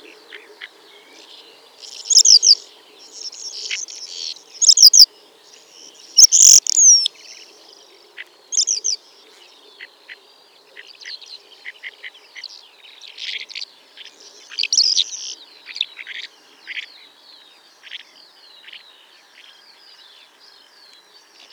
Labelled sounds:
Calandra Lark (Melanocorypha calandra)